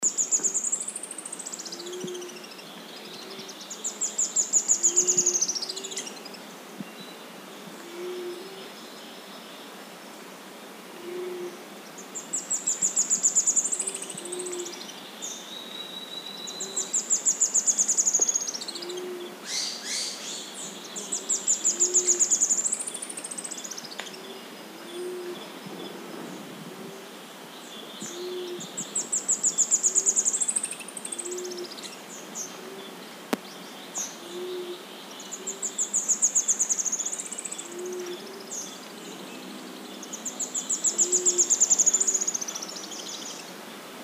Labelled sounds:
Red-faced Spinetail (Cranioleuca erythrops)
- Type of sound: song
- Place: Dapa, Valle del Cauca, Colombia
- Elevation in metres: 2000
- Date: 2007-06-03 08:42